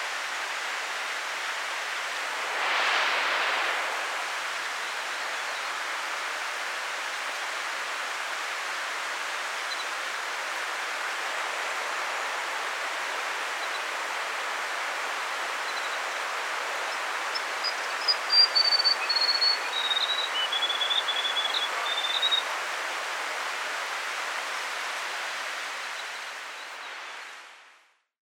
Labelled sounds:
Grey Gerygone (Gerygone igata)